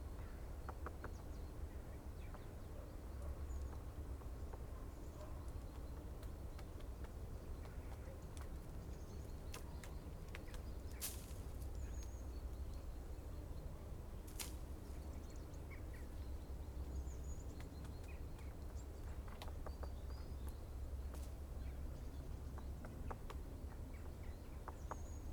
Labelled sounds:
White-backed Woodpecker (Dendrocopos leucotos)
- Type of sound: aft knock on willow